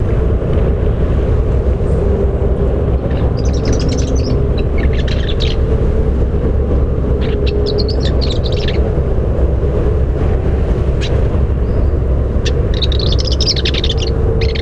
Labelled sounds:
Marsh Wren (Cistothorus palustris)
- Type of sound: song, airplanes at airport
- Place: Ford River Township (near Escanaba), Delta County, Michigan (Portage Point), United States
- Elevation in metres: 180
- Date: 2021-08-04 09:20